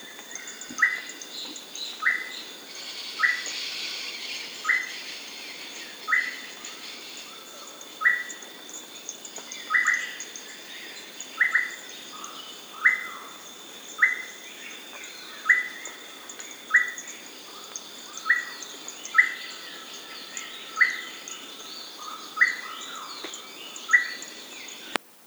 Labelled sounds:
Cryptic Antthrush (Chamaeza meruloides)